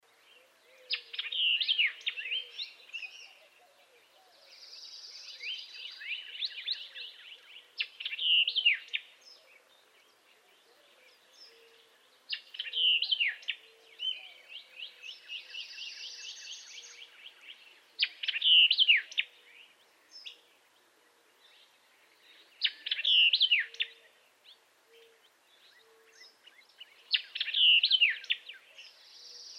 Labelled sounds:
White-eyed Vireo (Vireo griseus)
- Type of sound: song
- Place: Portal, Arizona, United States
- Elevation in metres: 1400
- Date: 2015-05-24 06:59
- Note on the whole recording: singing inside dense thicket, second of two recordings; vagrant at this location; one of possibly several in this area this month; recorded near the Portal bridge, downstream opposite the Myrtle Kraft entrance; documents extralimital occurrence